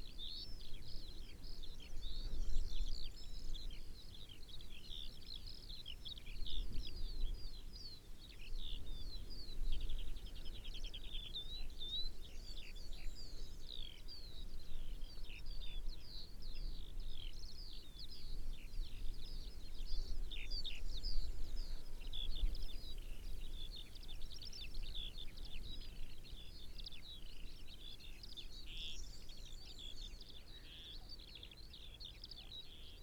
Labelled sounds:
Eurasian Skylark (Alauda arvensis)
- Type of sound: song